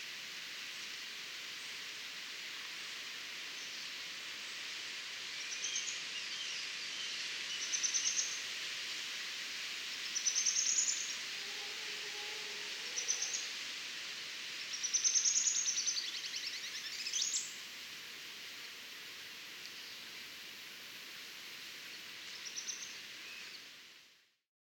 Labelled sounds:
Plain Xenops (Xenops minutus)
- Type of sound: song